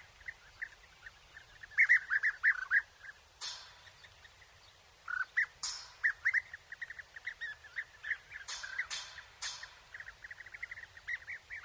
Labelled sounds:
European Bee-eater (Merops apiaster)